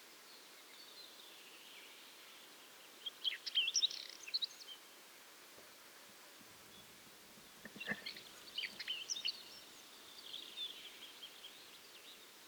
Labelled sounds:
Whinchat (Saxicola rubetra)
- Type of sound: song